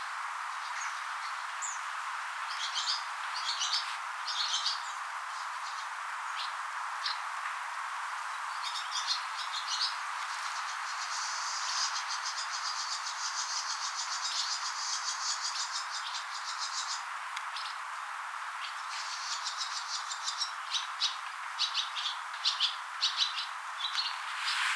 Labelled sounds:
Barn Swallow (Hirundo rustica)
- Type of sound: call